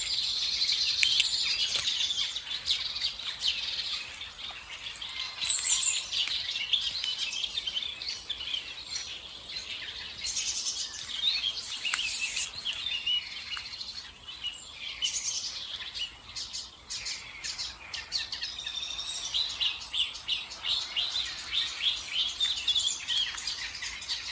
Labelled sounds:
Marsh Warbler (Acrocephalus palustris)